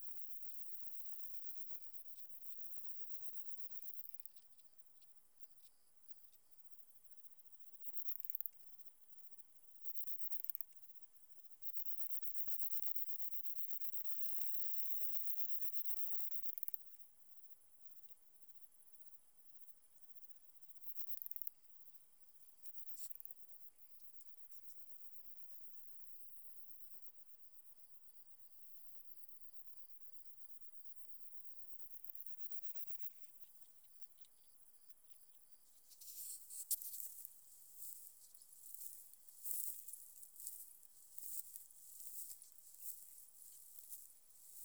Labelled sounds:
Tessellana tessellata
- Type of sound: calling song